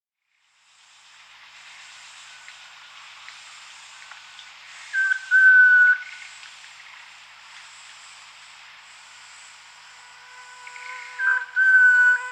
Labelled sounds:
Ochre-striped Antpitta (Grallaria dignissima)
- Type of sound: song
- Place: La Selva lodge, Napo, Ecuador
- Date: 1992-12-25